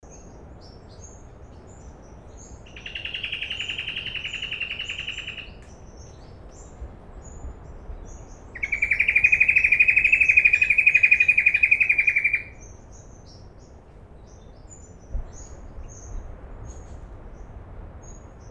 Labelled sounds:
Lewin's Honeyeater (Meliphaga lewinii)
- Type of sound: call
- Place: Royal National Park, New South Wales, Australia
- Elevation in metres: 80
- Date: 2014-04-02 06:30
- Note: Recorded on the southern coast of the Royal National Park, in spindly littoral rainforest. Taken from an overnight recording. Microphone was left in the forest in the afternoon and picked up the following morning